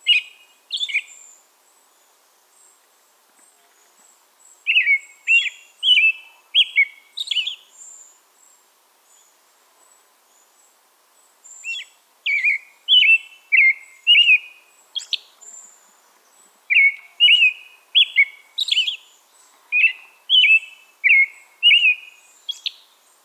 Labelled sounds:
American Robin (Turdus migratorius)